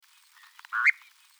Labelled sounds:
European Nightjar (Caprimulgus europaeus)
- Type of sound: call
- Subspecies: europaeus
- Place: Horeb Woods, Carmarthenshire, Wales, United Kingdom
- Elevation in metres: 320
- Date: 2019-06-06 21:30